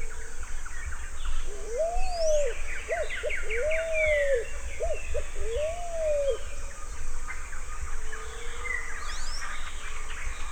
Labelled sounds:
Pale-vented Pigeon (Patagioenas cayennensis)
- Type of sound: song